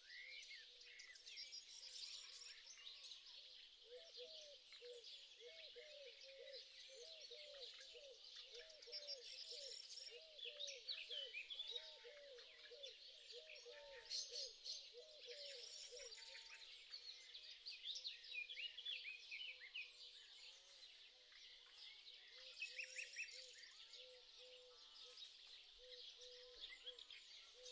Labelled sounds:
Common Blackbird (Turdus merula)